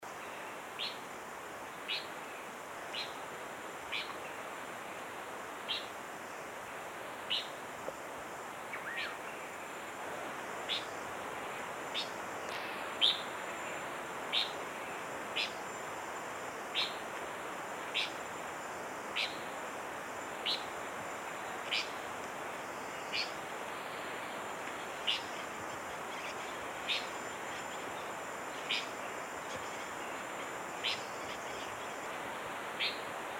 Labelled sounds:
Pale-browed Treehunter (Cichlocolaptes leucophrus)
- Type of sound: call
- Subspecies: holti
- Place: Serra da Bocaina, São José do Barreiro, São Paulo, Brazil
- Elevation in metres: 1246
- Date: 1994-05-29 09:10